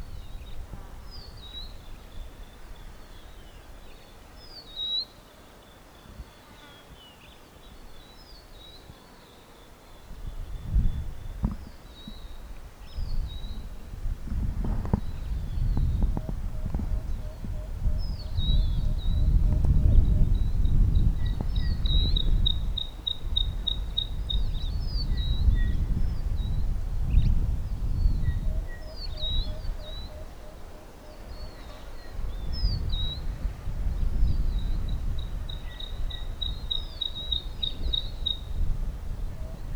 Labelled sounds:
Acacia Pied Barbet (Tricholaema leucomelas)
- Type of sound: call